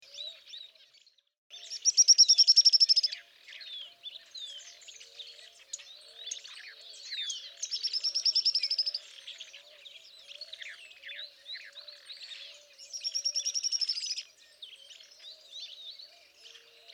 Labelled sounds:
Stripe-crowned Spinetail (Cranioleuca pyrrhophia)
- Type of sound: song
- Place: North-east of La Para, Mar Chiquita, Córdoba, Argentina
- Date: 2013-10-29 07:00